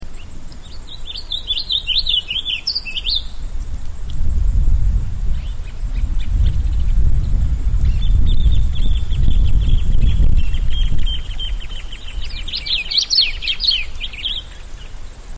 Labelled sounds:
Southern Yellowthroat (Geothlypis velata)
- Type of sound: song
- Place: Cristalina, Goiás, Brazil
- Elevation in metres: 900
- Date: 2009-09-19 13:00
- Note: Casal vocalizando na cabeceira de uma nascente que desagua no córrego Cristal